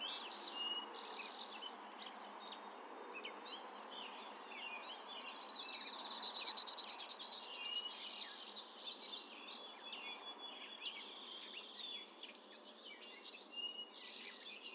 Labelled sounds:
Prairie Warbler (Setophaga discolor)
- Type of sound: song